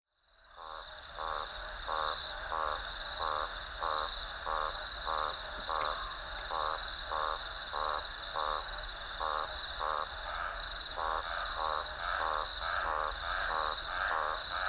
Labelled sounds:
Garman's Toad (Sclerophrys garmani)
- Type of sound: advertisement call
- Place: Limpopo River, Botswana
- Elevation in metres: 550
- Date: 2023-09-04 19:30